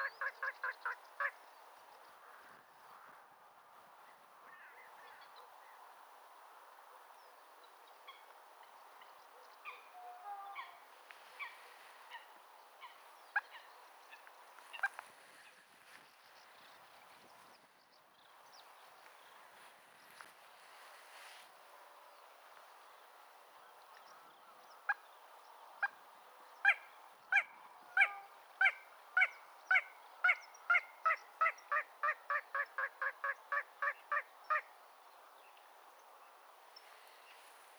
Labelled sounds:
Little Crake (Zapornia parva)
- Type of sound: song